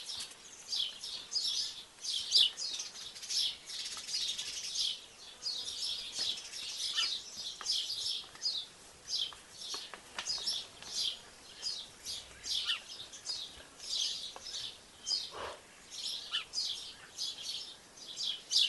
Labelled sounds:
House Sparrow (Passer domesticus)